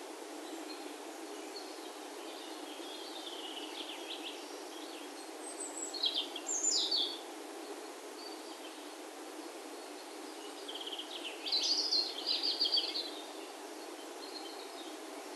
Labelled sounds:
European Robin (Erithacus rubecula)
- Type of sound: song